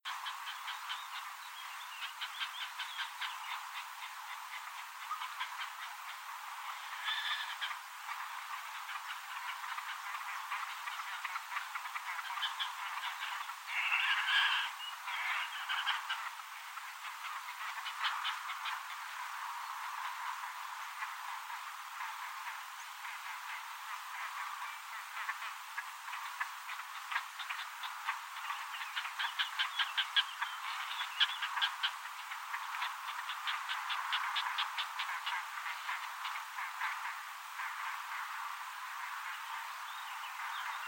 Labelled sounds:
Red-necked Grebe (Podiceps grisegena)
- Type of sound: call, song
- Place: Wijk bij Duurstede, Wijk bij Duurstede, Utrecht, Netherlands
- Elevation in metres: 10
- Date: 2013-06-09 14:00
- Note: Bird displaying to podiceps cristatus